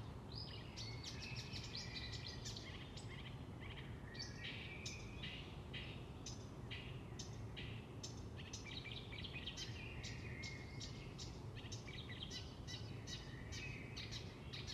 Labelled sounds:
Marsh Warbler (Acrocephalus palustris)
- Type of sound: song